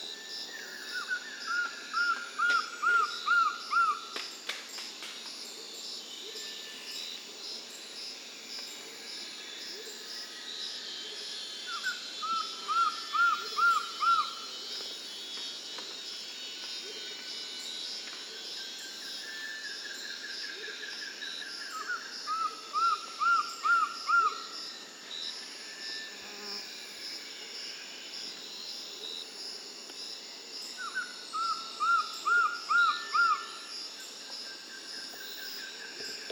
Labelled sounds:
Collared Trogon (Trogon collaris)
- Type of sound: song
- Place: Bolpebra (near Centro), Nicolas Suarez, Departamento de Pando, Bolivia
- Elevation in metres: 280
- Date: 2021-10-08 06:33